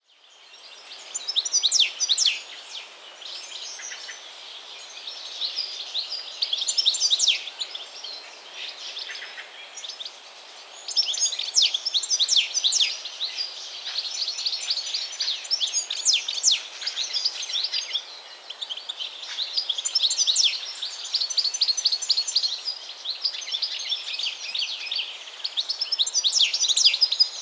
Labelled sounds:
European Goldfinch (Carduelis carduelis)
- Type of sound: call, song
- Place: Östersundom, Helsinki, Uusimaa, Finland
- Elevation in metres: 0
- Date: 2021-06-01 04:35